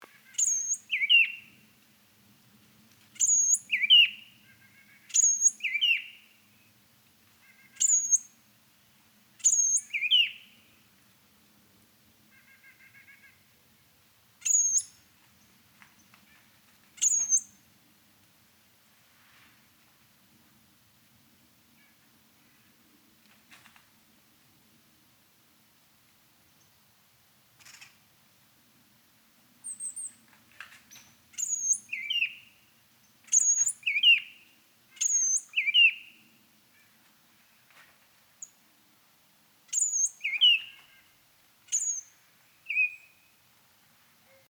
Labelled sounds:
Tufted Titmouse (Baeolophus bicolor)
- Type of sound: call, song
- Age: adult
- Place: Big Grove (near Solon), Johnson County, Iowa, United States
- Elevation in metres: 240
- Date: 2020-01-27 14:30
- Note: About 10m away in deciduous woodland. Not entirely sure what this vocalization would be considered. It has both song-like and call-like elements